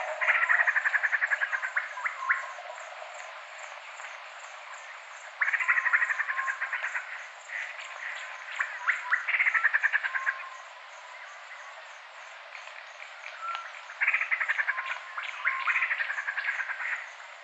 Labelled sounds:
Fischer's Greenbul (Phyllastrephus fischeri)
- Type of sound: call
- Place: Arabuko-Sokoke Forest, Kenya
- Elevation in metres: 60
- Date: 2022-04-21 07:30